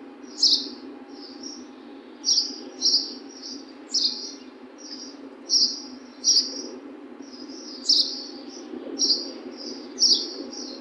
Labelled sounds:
House Sparrow (Passer domesticus)